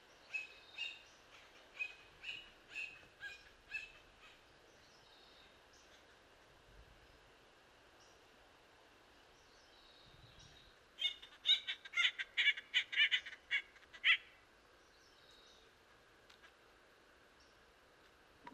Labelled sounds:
Acorn Woodpecker (Melanerpes formicivorus)